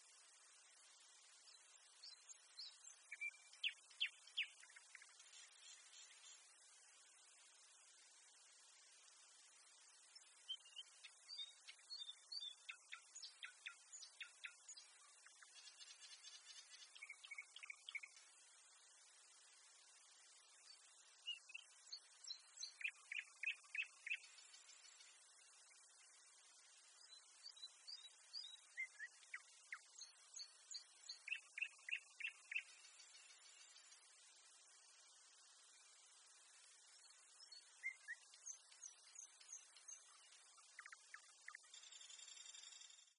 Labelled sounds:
Thrush Nightingale (Luscinia luscinia)
- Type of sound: song